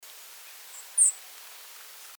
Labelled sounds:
Savannah Sparrow (Passerculus sandwichensis)
- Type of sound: flight call
- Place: Afton Forest Preserve, DeKalb County, Illinois, United States
- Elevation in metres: 260
- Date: 2016-10-28 09:07